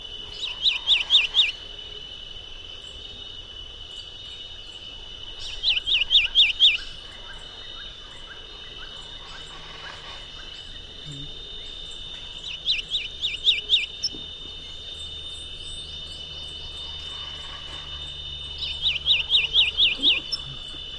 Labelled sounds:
Golden Vireo (Vireo hypochryseus)
- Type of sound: song
- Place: Rancho las Trancas, Comala, Colima, Mexico
- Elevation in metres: 750
- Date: 2016-05-19 09:00